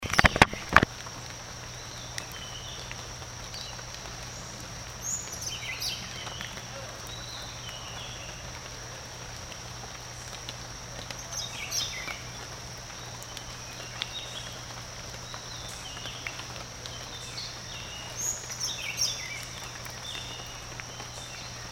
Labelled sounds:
Buff-throated Saltator (Saltator maximus)
- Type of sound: song
- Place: Lancetilla Botanical Gardens (Tela), Honduras
- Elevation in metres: 30
- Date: 2016-02-05 06:30